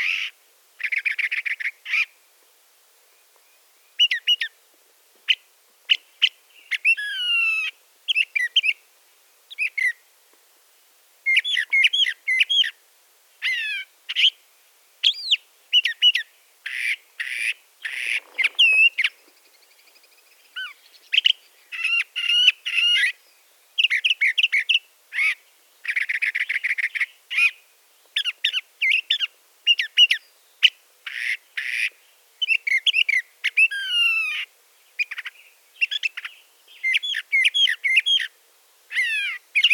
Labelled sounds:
Crissal Thrasher (Toxostoma crissale)
- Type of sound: song